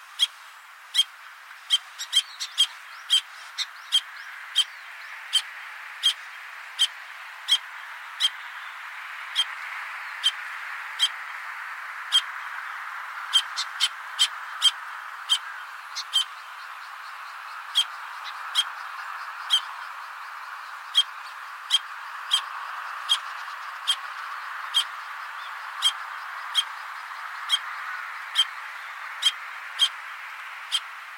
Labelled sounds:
Black-naped Tern (Sterna sumatrana)
- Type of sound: call